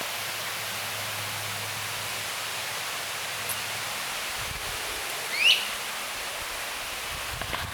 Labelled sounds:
Great Crested Flycatcher (Myiarchus crinitus)
- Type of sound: call
- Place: Cape Cod (near Barnstable), Barnstable County, Massachusetts, United States
- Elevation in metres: 0
- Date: 2019-06-16 14:00
- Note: Single "whistle" call from same individual as XC483623